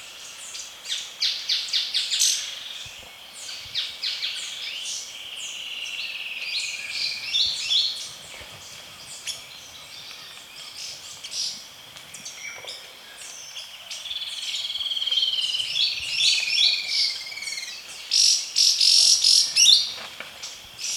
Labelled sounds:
Yellow-green Grosbeak (Caryothraustes canadensis)
- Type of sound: song